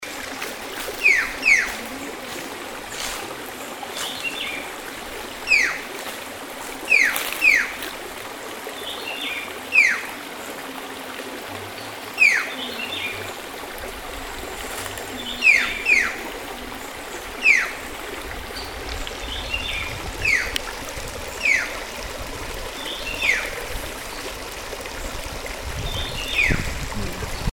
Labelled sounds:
Black-chested Jay (Cyanocorax affinis)
- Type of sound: call
- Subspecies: affinis
- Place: Granja Villa Luz / Guadalupe, Huila, Colombia
- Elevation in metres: 900
- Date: 2021-03-20 10:30